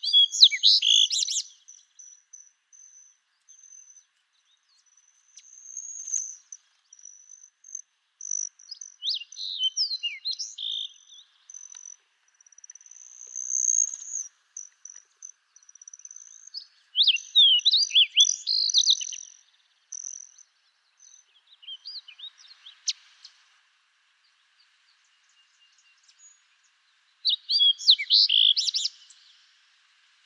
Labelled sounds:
Slate-colored Fox Sparrow (Passerella schistacea)
- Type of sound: song